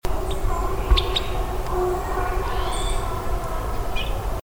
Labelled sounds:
Purple Finch (Haemorhous purpureus)
- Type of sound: call
- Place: Rocky Point Bird Observatory, Metchosin, Vancouver Island, BC, Canada
- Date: 2012-08-16 08:07